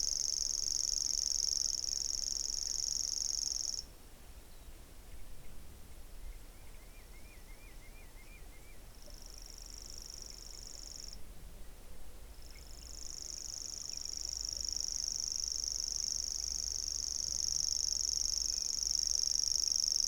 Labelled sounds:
Common Grasshopper Warbler (Locustella naevia)
- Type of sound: song